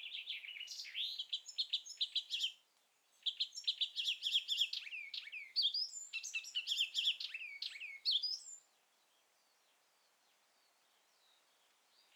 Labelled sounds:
Icterine Warbler (Hippolais icterina)
- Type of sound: song